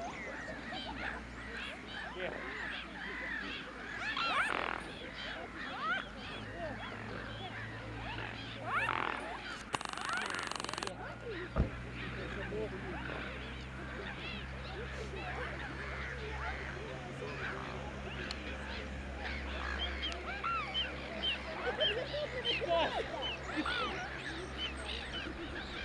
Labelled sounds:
Mute Swan (Cygnus olor)
- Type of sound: call